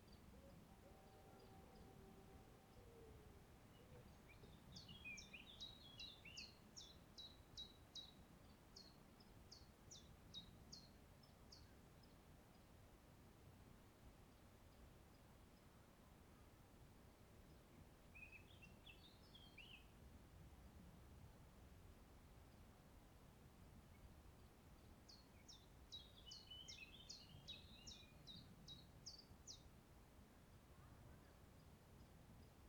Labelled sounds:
Common Chiffchaff (Phylloscopus collybita)